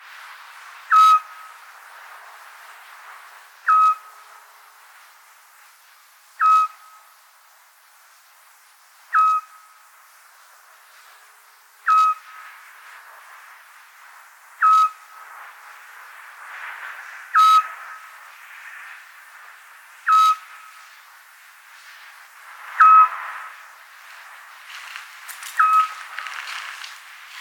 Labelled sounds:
Eurasian Scops Owl (Otus scops)
- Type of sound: song
- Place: Bezouce, Gard, Occitanie, France
- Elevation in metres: 70
- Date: 2017-04-10 20:00